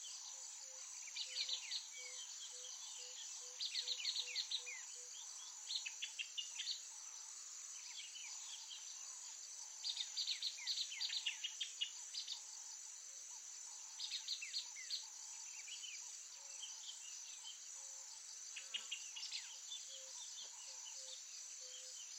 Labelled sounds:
White-chinned Prinia (Schistolais leucopogon)
- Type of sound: song